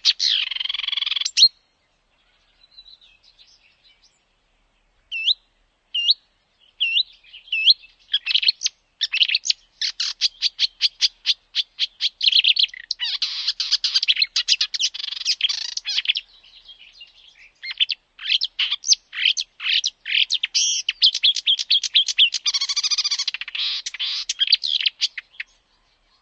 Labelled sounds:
Marsh Warbler (Acrocephalus palustris)